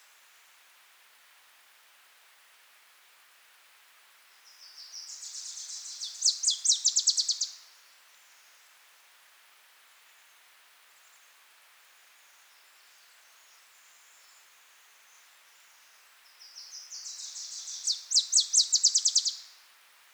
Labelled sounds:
Wilson's Warbler (Cardellina pusilla)